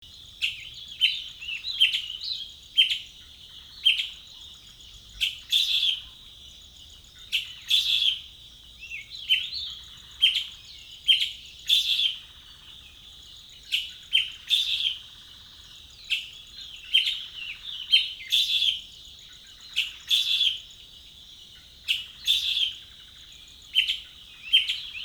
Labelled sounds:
Malagasy Bulbul (Hypsipetes madagascariensis)
- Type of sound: song
- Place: Moramanga, Toamasina, Madagascar
- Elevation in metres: 950
- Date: 2010-11-22 06:00